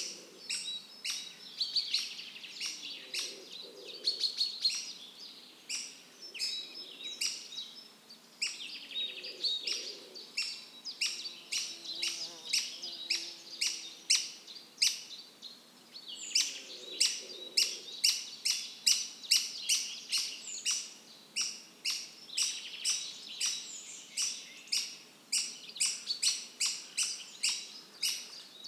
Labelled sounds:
Great Spotted Woodpecker (Dendrocopos major)
- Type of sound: call